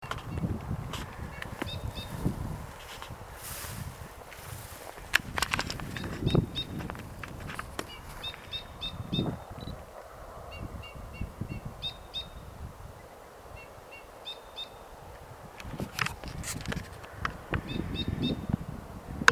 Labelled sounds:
Two-barred Crossbill (Loxia leucoptera)
- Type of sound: call
- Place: Shetland Islands, Scotland, United Kingdom
- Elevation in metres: 20
- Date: 2017-07-22 15:30